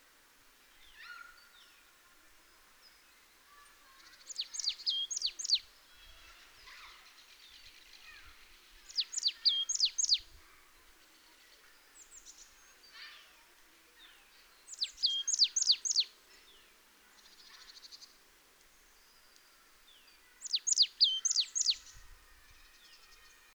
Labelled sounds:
Marsh Tit (Poecile palustris)
- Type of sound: song